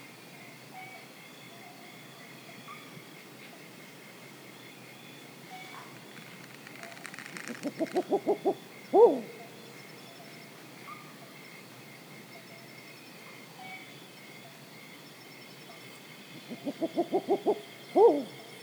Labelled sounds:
Black-banded Owl (Strix huhula)
- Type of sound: song